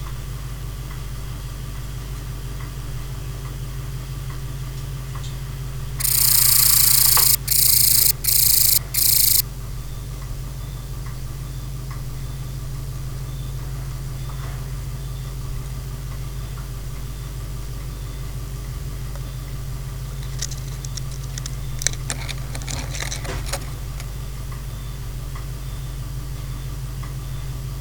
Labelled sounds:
Gavrogo Bush-cricket (Rhacocleis crypta)
- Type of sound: calling song